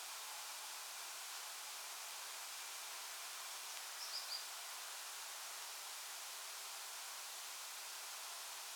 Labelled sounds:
Common Sandpiper (Actitis hypoleucos)
- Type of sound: nocturnal flight call
- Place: Arnhem, Arnhem, Gelderland, Netherlands
- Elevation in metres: 10
- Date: 2019-11-14 04:44
- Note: very late migrant